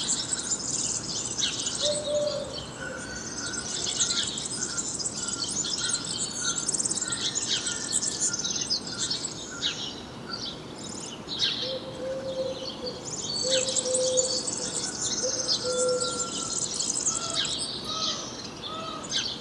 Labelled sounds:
European Serin (Serinus serinus)
- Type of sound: song